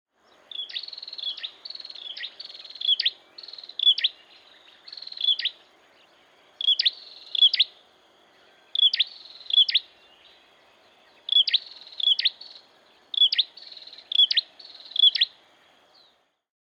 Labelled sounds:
Ashy Tailorbird (Orthotomus ruficeps)
- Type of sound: call, song
- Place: Kuala Selangor, Selangor, Malaysia
- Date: 2014-06-09 08:00